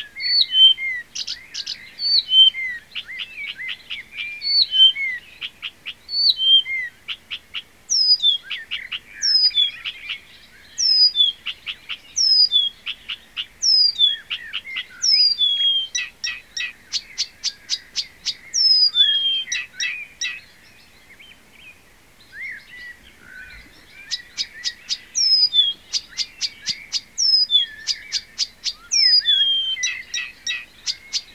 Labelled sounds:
Blyth's Reed Warbler (Acrocephalus dumetorum)
- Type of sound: song